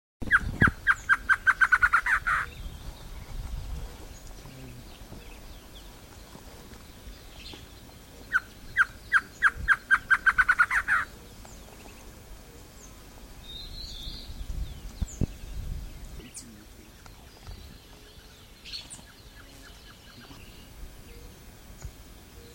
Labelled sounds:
Silvery-cheeked Antshrike (Sakesphorus cristatus)
- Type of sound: song
- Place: Boa Nova, BA - dry forest, Brazil
- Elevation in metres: 650
- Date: 2014-01-16 10:30